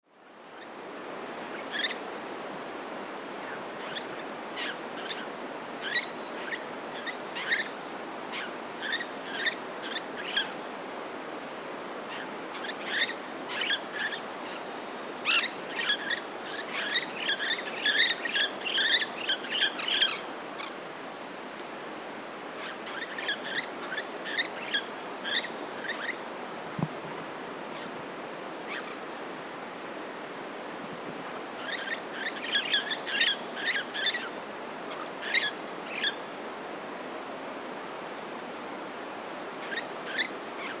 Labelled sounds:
White-breasted Parakeet (Pyrrhura albipectus)
- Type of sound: alarm call, call, flight call
- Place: Parque Nacional Podocarpus, Bombuscaro, Zamora Chinchipe, Ecuador
- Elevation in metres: 1000
- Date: 2015-11-24 07:00